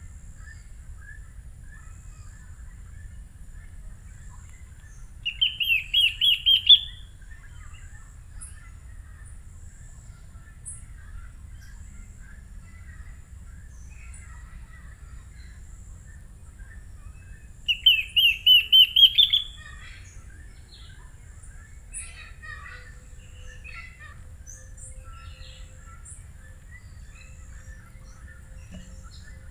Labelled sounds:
Dusky Antbird (Cercomacroides tyrannina)
- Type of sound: song